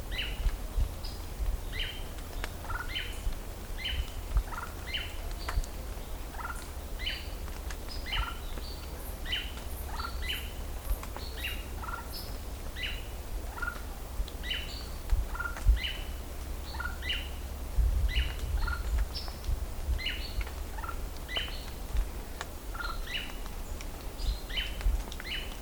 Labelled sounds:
Blue Manakin (Chiroxiphia caudata)
- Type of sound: call